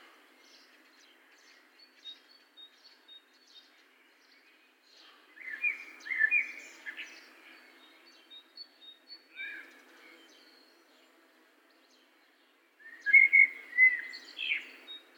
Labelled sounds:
Common Blackbird (Turdus merula)